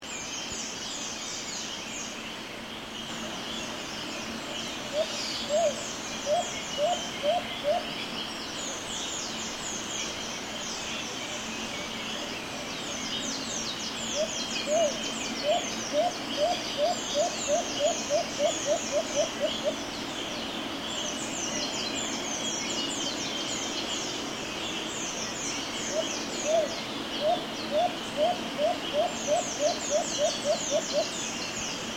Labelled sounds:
White-eared Brown Dove (Phapitreron leucotis)
- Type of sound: song
- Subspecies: nigrorum
- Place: Negros; Mt. Canlaon, Philippines
- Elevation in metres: 900
- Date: 2010-04-30
- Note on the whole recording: Previously published on AVoCet as AV10721. Certainty: 100%. ID determined by: not seen; familiar. GPS: estimate from Google Earth